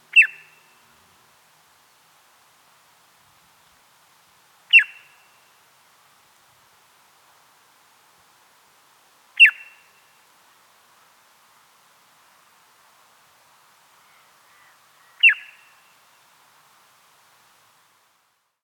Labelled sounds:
Grey Shrikethrush (Colluricincla harmonica)
- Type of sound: call
- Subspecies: strigata
- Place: Peter Murrell Conservation Area, Tas, Australia
- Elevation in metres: 60
- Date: 2017-08-18 11:00
- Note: Single note calls made by bird while feeding